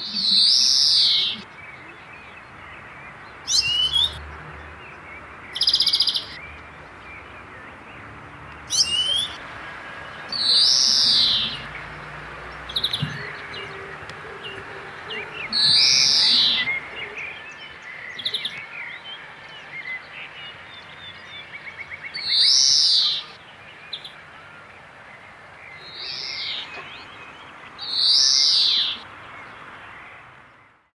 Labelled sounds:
European Greenfinch (Chloris chloris)